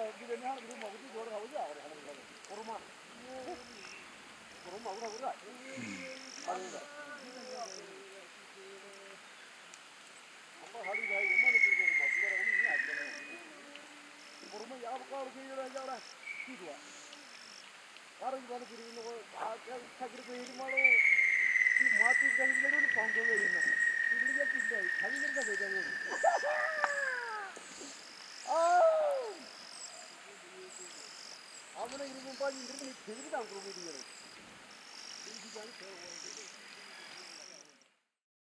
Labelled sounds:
Mountain Kingfisher (Syma megarhyncha)
- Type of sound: song